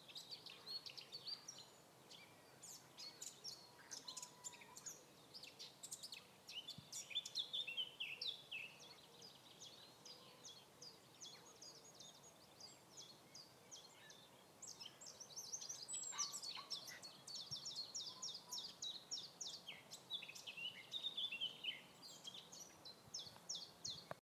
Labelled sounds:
Eurasian Blackcap (Sylvia atricapilla)
- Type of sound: song